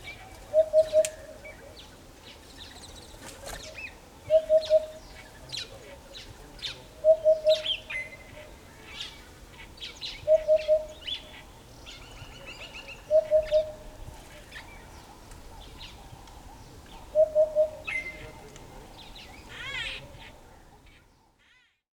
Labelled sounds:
African Hoopoe (Upupa africana)
- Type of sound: song